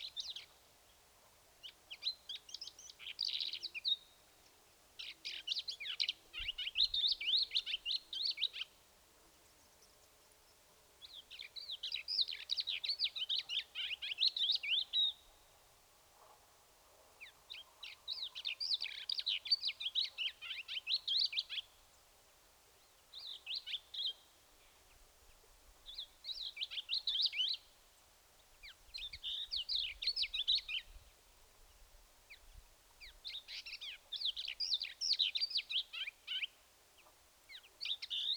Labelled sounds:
Thekla's Lark (Galerida theklae)
- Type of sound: song